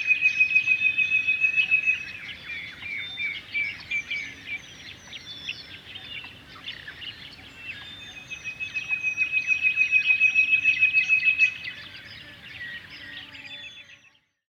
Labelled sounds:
Chestnut Quail-thrush (Cinclosoma castanotum)
- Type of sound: song